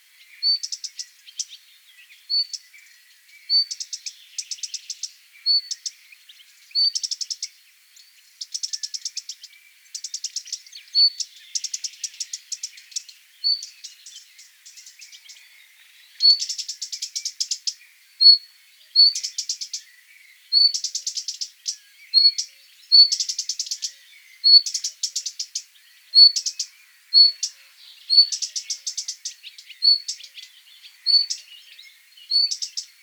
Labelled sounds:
Common Redstart (Phoenicurus phoenicurus)
- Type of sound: alarm call
- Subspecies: samamisicus
- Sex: female, male
- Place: Ananuri, Mtskheta-Mtianeti, Georgia
- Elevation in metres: 900
- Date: 2019-06-01 07:00
- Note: alarm calls of a male and female bird